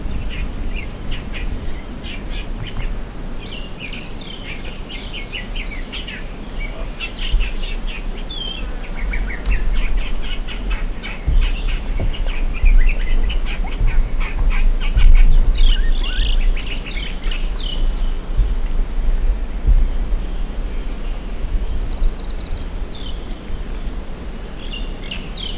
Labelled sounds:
Cook Reed Warbler (Acrocephalus kerearako)
- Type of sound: song
- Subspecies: kerearako
- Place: Lake Tiriara, Mangaia, Puna Veitatei, Cook Islands, New Zealand
- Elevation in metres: 10
- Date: 2017-03-13 12:00
- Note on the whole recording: A small lake occupies the southern part of Mangaia creating a freshwater marsh with reeds worthy of any Reed-Warbler. This bird was singing from the cover of reed beds in the lake